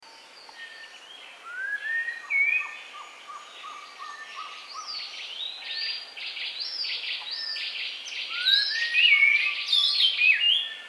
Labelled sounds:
Tanzanian Illadopsis (Illadopsis distans)
- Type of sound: song
- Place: Uswun Unga Scarp Fores Nat Forest Reserve, above Uluti, Udzungwa Mts., Tanzania
- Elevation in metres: 1600
- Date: 2017-10-04 06:19